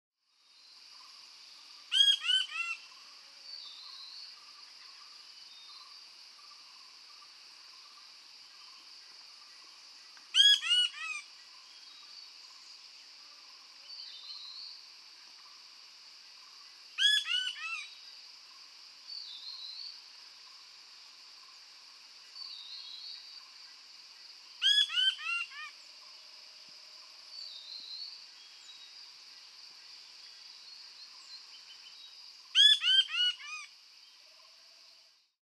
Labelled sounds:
Crimson-winged Woodpecker (Picus puniceus)